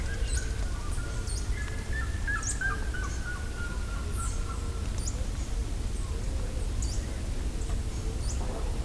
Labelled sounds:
Planalto Hermit (Phaethornis pretrei)
- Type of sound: flight call
- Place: Sede campestre da ADUFG, Hidrolândia, Goiás, Brazil
- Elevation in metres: 750
- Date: 2023-06-30 7:14
- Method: in the hand